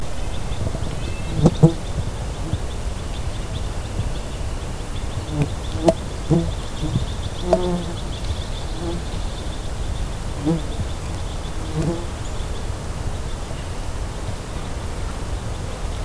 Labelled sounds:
Red Crossbill (Loxia curvirostra)
- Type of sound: flight call
- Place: West Mount Vernon, Kennebec County, Maine, United States
- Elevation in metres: 110
- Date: 2012-05-05 18:07
- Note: The birds were feeding atop an eastern white pine. Type 10 (verified by Matt Young at the Cornell Laboratory of Ornithology)